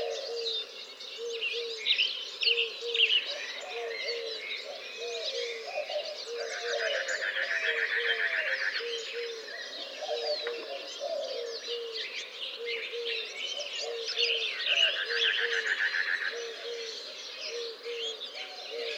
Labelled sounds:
Cactus Wren (Campylorhynchus brunneicapillus)
- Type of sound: song